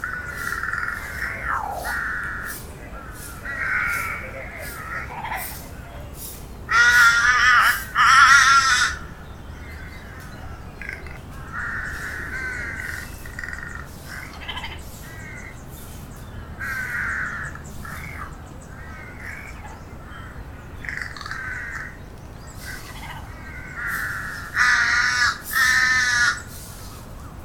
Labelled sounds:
Large-billed Crow (Corvus macrorhynchos)
- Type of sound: call, subsong
- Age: adult
- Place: Yan Nawa (near Bangkok), Sathon, Krung Thep Maha Nakhon, Thailand
- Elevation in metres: 0
- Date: 2023-11-05 10:30